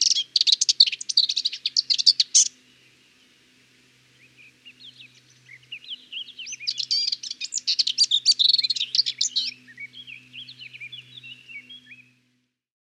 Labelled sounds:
Subalpine Warbler (Sylvia cantillans)
- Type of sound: song